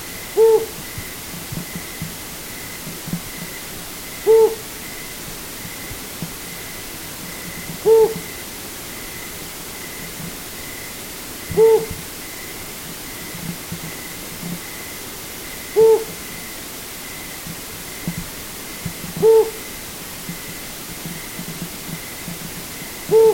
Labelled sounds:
Flammulated Owl (Psiloscops flammeolus)
- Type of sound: call